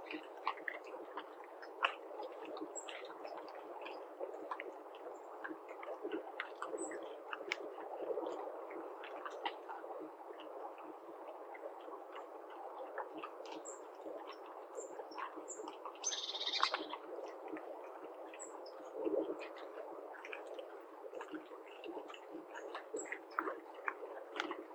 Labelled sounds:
Great Tit (Parus major)
- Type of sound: call